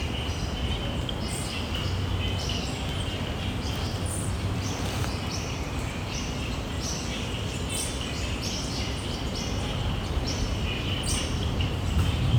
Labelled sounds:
Turquoise Dacnis (Dacnis hartlaubi)
- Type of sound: song
- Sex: female
- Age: adult
- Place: Jardin Botanico, Universidad Tecnologica de Pereira, Risaralda., Colombia
- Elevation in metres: 1500
- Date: 2023-10-07 11:00
- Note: a couple moving in the canopy